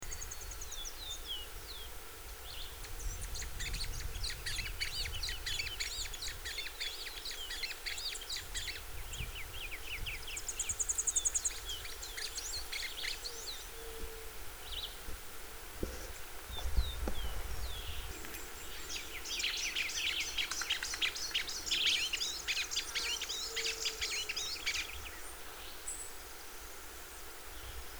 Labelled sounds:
Magpie Tanager (Cissopis leverianus)
- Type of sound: song
- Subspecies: major
- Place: Forestal Belga (Cruce Caballero), San Pedro, Misiones, Argentina
- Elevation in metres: 420
- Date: 2019-10-12 10:00